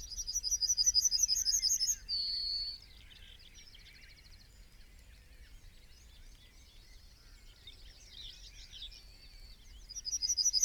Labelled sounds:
Yellowhammer (Emberiza citrinella)
- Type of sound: song